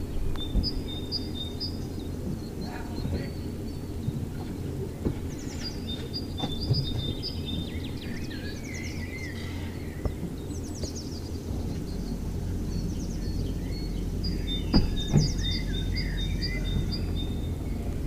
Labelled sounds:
Great Tit (Parus major)
- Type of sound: song
- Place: Loosbroek, Bernheze, Noord-Brabant, Netherlands
- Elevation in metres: 10
- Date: 2021-04-30 20:02